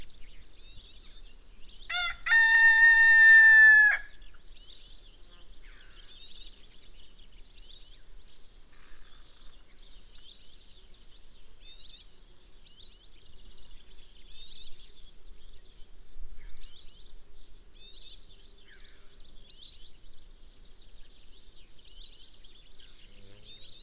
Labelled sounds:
Red Junglefowl (Gallus gallus)
- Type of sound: song
- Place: Hures-la-Parade, Lozère, Occitanie, France
- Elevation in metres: 1100
- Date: 2007-06-12 18:30